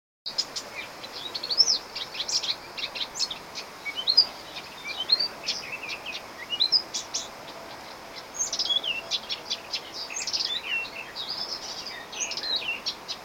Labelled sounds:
Blyth's Reed Warbler (Acrocephalus dumetorum)
- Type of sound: song
- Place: Hochtaunuskreis (near Frankfurt am Main), Darmstadt, Hessen, Germany
- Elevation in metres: 100
- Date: 2020-06-06 11:30
- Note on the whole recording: Aufgenommen in buschigem Bereich des Flugplatzes (Brombeerhecken und kleine Weiden-Bäume) Vogel war leider nicht zu sehen. Ich bin nicht ganz sicher was es ist: ein besonders 'begabter' Sumpfrohrsänger oder doch ein Orpheusspötter. Beide Arten kommen hier vor. Ein Sumpfrohrsänger ist aktuell auch bereits in diesem Teil des Gebiets. Der singt aber sonst 'normal' variabel. Danke für die Hilfe. Die Aufnahme wurde nur konvertiert in mp3